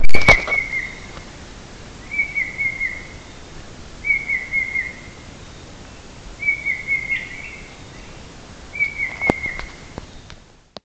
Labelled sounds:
Banded Bay Cuckoo (Cacomantis sonneratii)
- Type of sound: call
- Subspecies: sonneratii
- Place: Mhadei Wildlife Sanctuary (near Satorem), North Goa, Goa, India
- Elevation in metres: 110
- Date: 2014-03-22 10:30